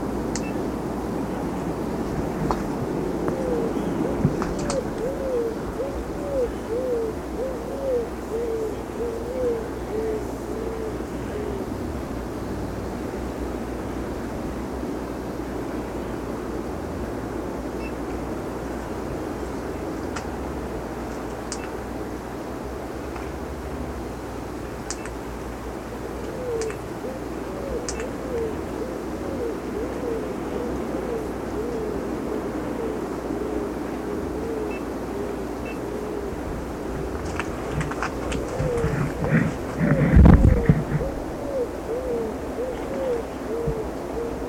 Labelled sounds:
Henderson Fruit Dove (Ptilinopus insularis)
- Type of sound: song
- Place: Henderson I., Pitcairn Group, UK, United Kingdom
- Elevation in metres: 20
- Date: 2012-02-21 8:30
- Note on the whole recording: natural song, bird seen